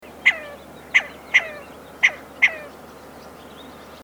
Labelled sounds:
Scaled Quail (Callipepla squamata)
- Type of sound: call
- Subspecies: hargravei
- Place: Pueblo Lake State Park, Pueblo Co., Colorado, United States
- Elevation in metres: 1500
- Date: 2015-04-20 08:13